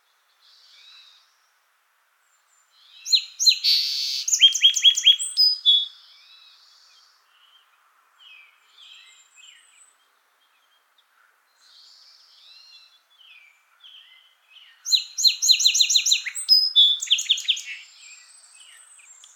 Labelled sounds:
Song Sparrow (Melospiza melodia)
- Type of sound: song